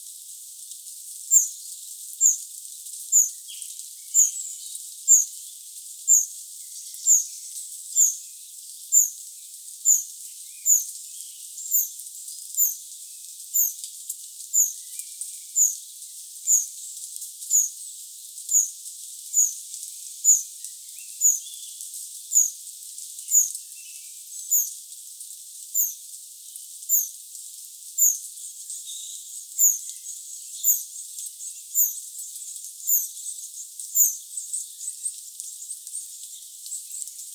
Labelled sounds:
European Pied Flycatcher (Ficedula hypoleuca)
- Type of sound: begging call
- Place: Frohnau, Berlin, north-eastern part, Germany
- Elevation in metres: 50
- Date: 2023-06-17 15:00